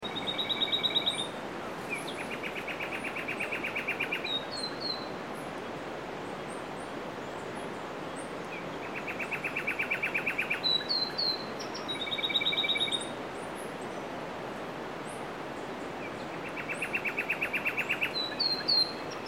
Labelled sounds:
Sepia-brown Wren (Cinnycerthia olivascens)
- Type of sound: song
- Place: la pastora, cuenca del Rio otun, Parque Regional Natural Ucumari, Pereira, Risaralda, Colombia
- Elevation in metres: 2500
- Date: 2017-03-04 08:00